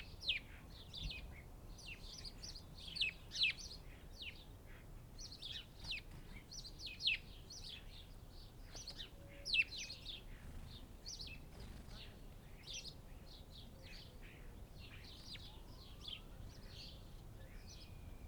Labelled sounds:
House Sparrow (Passer domesticus)
- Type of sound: call